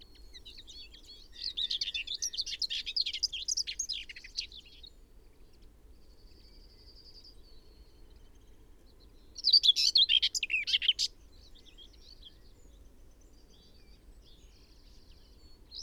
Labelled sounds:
Common Whitethroat (Curruca communis)
- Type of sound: song